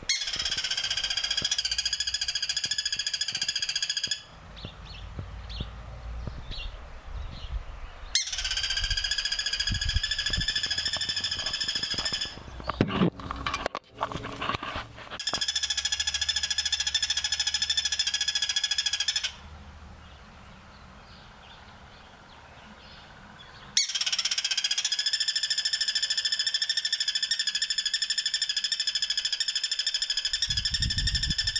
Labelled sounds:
Crested Barbet (Trachyphonus vaillantii)
- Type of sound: call